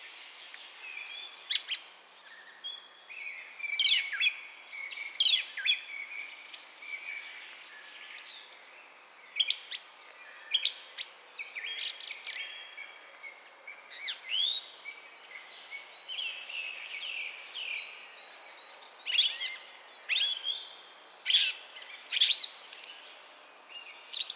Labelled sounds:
Song Thrush (Turdus philomelos)
- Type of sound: song